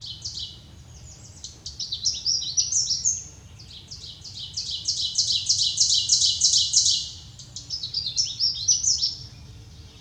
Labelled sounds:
Canada Warbler (Cardellina canadensis)
- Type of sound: song
- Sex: male
- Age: adult
- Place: Millbury, Worcester County, Massachusetts, United States
- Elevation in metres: 150
- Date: 2020-05-26 07:30
- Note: Bird was not seen but clearly heard. Believe it was in some low vegetation